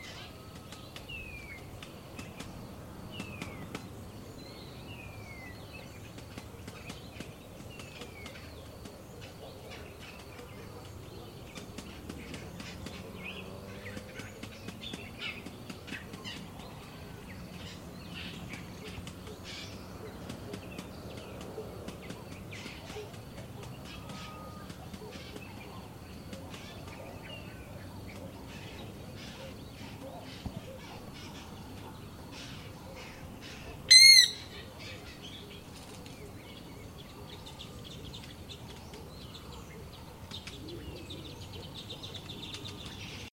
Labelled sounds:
Knysna Woodpecker (Campethera notata)
- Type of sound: call
- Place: Grahamstown, Western District, Eastern Cape, South Africa
- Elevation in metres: 600
- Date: 2016-03-04 05:30
- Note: Bird seen pecking and probing for food under the bark of a tree before sunrise. A second bird is first heard calling from a distance before the one observed gave its characteristic shriek